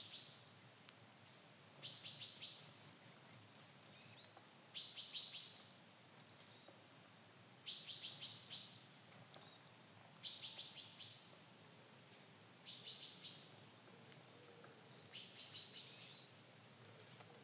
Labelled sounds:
Common Chaffinch (Fringilla coelebs)
- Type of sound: call